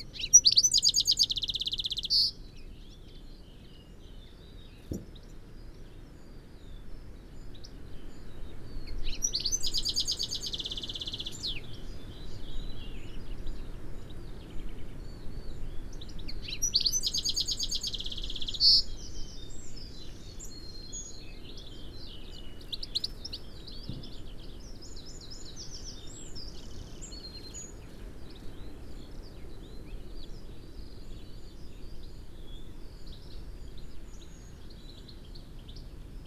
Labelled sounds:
European Goldfinch (Carduelis carduelis)
- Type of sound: song